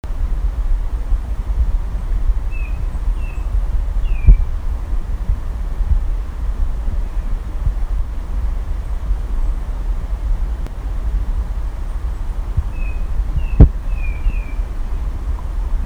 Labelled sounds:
Chestnut-backed Antbird (Poliocrania exsul)
- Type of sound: song
- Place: Parque Nacional Carara, Puntarenas, Costa Rica
- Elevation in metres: 30
- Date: 2017-10-23 09:30